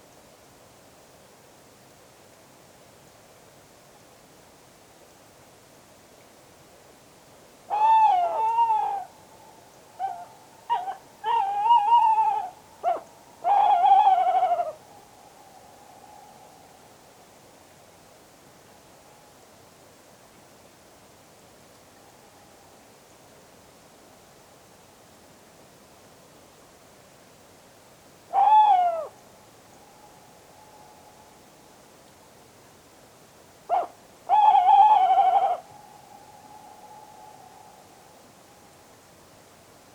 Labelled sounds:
Tawny Owl (Strix aluco)
- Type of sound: song